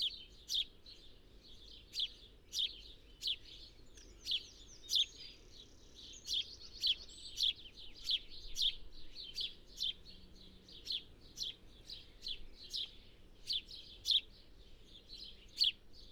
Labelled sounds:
House Sparrow (Passer domesticus)
- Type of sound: song